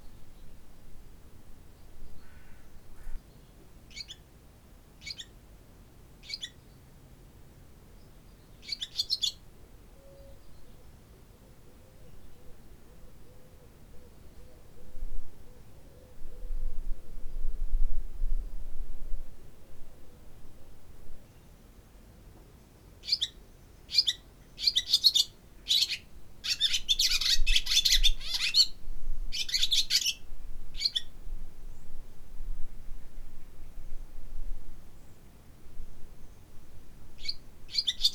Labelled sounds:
Barn Swallow (Hirundo rustica)
- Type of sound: call